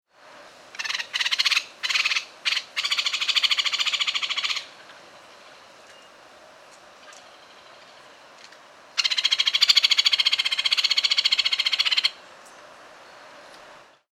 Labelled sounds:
Hoffmann's Woodpecker (Melanerpes hoffmannii)
- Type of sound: call
- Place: Guacimo road north of Tarcoles river, Puntarenas, Costa Rica
- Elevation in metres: 10
- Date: 2010-03-24 05:45